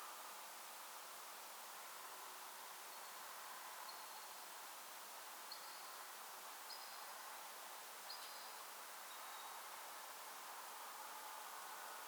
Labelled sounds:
Eurasian Coot (Fulica atra)
- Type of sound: call
- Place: Ida Gerhard, Netherlands
- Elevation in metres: 10
- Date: 2021-03-03 04:42
- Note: This could be mistaken for a Spotted Crake when you just started with Nocturnal recordings.. Though this is too high pitched